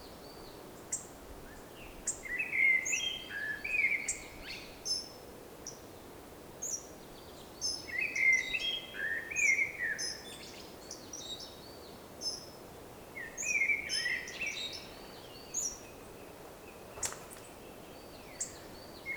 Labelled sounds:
Hawfinch (Coccothraustes coccothraustes)
- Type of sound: song
- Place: sedlo pod Volovcom, Slovakia
- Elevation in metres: 1100
- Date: 2012-04-13 18:00
- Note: DM550 olympus